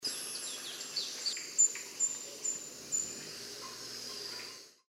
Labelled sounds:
Speckled Piculet (Picumnus innominatus)